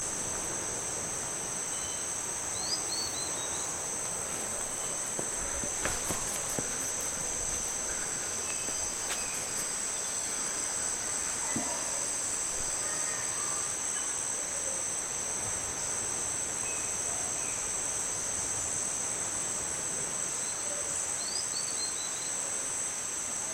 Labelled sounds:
Brown-capped Tyrannulet (Ornithion brunneicapillus)
- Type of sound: song
- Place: La Chocoana, Guachalito, Nuquí, Chocó, Colombia
- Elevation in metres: 15